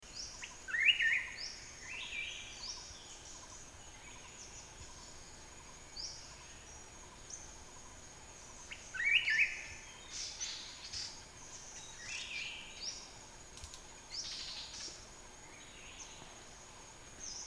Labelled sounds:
Black-crested Bulbul (Rubigula flaviventris)
- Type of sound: song?
- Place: Prey Srorng Community Forest, Oddar Meanchey Province, Cambodia
- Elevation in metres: 60
- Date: 2010-11-17 09:00